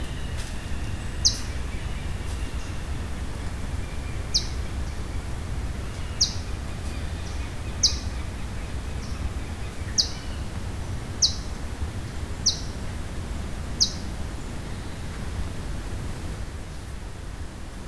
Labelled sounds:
Rufous-collared Sparrow (Zonotrichia capensis)
- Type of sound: call, contact calls
- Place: Soldini, Rosario, Santa Fe, Argentina
- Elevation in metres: 40
- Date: 2023-07-28 18:10